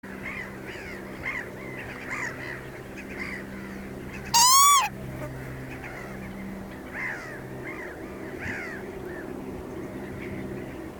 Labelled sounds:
Northern Lapwing (Vanellus vanellus)
- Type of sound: call
- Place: Novocheboksarsk, gorod Novocheboksarsk, Chuvash Republic, Russian Federation
- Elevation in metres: 60
- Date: 2014-05-27 11:00